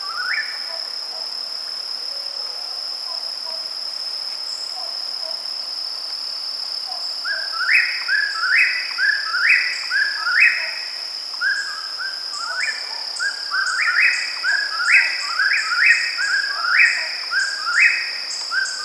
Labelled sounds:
Eastern Whip-poor-will (Antrostomus vociferus)